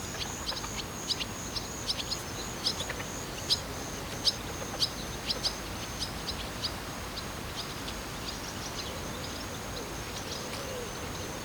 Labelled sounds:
Barn Swallow (Hirundo rustica)
- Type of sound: flight call
- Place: Mata Nacional das Dunas de Vila Real de Santo António (near Vila Real de Santo António), Vila Real de Santo António, Faro, Portugal
- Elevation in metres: 0
- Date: 2019-06-28 10:29